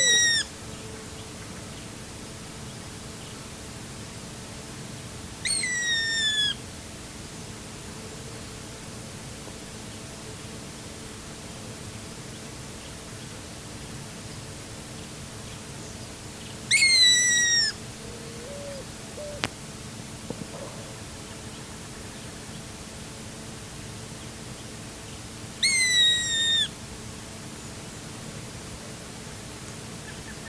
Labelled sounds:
Short-tailed Hawk (Buteo brachyurus)
- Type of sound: call